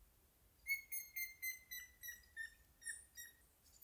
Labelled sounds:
Grey-headed Woodpecker (Picus canus)
- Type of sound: call
- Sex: female
- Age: adult
- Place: Günser Gebirge, Austria
- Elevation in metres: 550
- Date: 2024-01-21 09:15